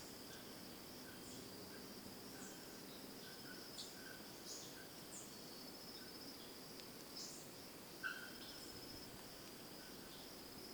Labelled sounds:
Bare-throated Bellbird (Procnias nudicollis)